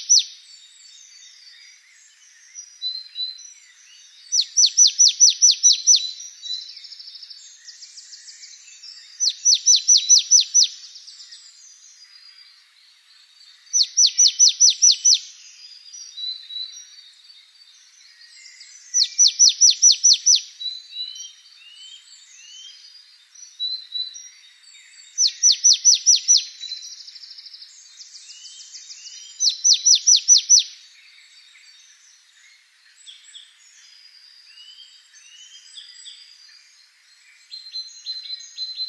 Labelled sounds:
Marsh Tit (Poecile palustris)